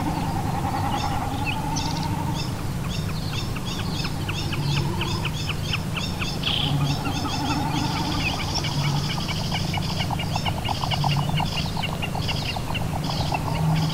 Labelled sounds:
Jack Snipe (Lymnocryptes minimus)
- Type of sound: song